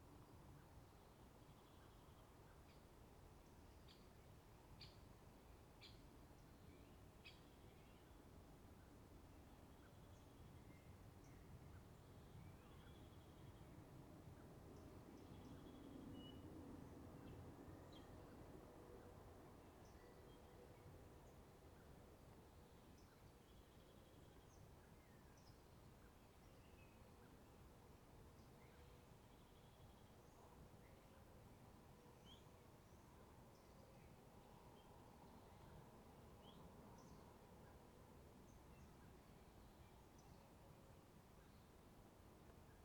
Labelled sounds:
Common Chiffchaff (Phylloscopus collybita)